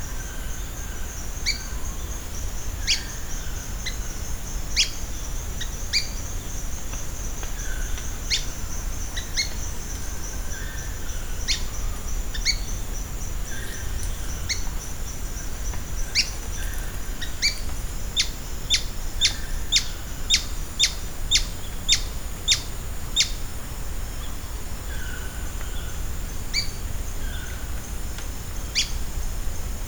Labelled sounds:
Ochre-bellied Flycatcher (Mionectes oleagineus)
- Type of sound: song